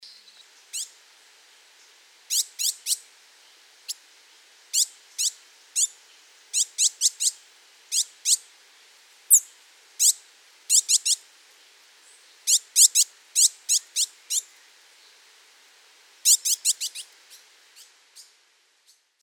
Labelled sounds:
Green-headed Tanager (Tangara seledon)
- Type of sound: call
- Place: Perequê - Angra dos Reis - RJ, Brazil
- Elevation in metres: 50
- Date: 2001-10-25 11:27
- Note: Overgrown banana plantations near humid forest. Single bird in small tree beside road. The high-pitched call in the middle of the cut is by the same bird